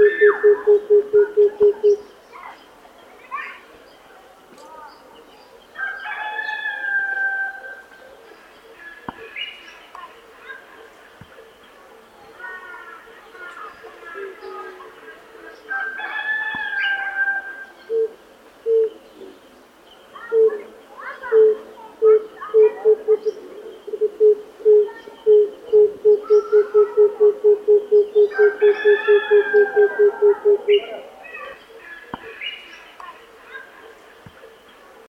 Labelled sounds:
Tambourine Dove (Turtur tympanistria)
- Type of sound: song